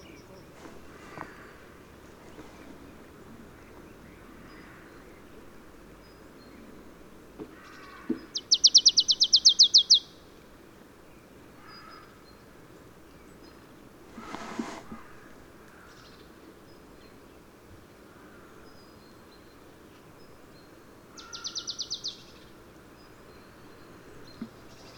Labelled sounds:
Marsh Tit (Poecile palustris)
- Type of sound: song